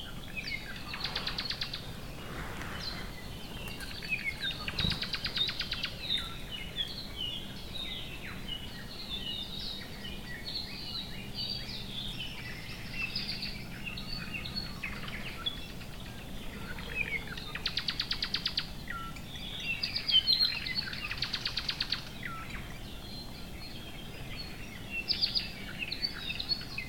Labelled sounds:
Hawaii Akepa (Loxops coccineus)
- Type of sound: song